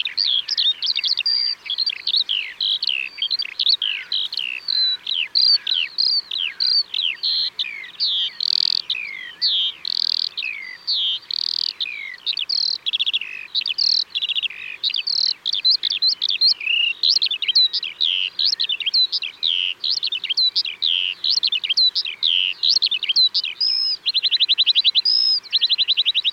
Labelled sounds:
Eurasian Skylark (Alauda arvensis)
- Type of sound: song